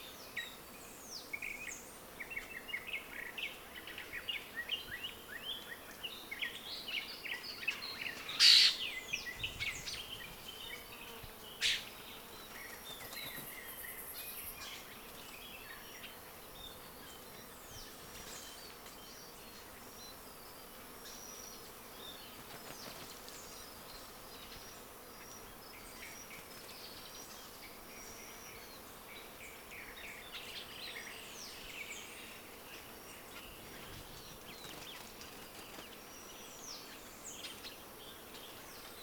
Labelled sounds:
Palmchat (Dulus dominicus)
- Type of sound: alarm call